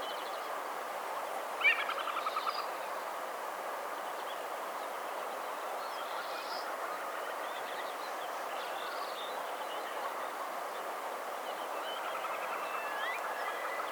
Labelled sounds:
Altai Snowcock (Tetraogallus altaicus)